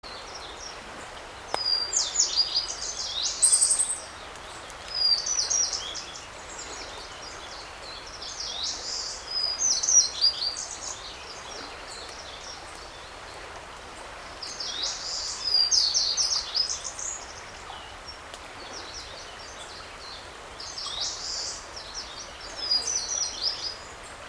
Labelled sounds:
Tristram's Bunting (Emberiza tristrami)
- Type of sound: song
- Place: Mikhaylovskiy rayon, Primorskiy kray, Russian Federation
- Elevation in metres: 260
- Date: 2016-05-13 10:00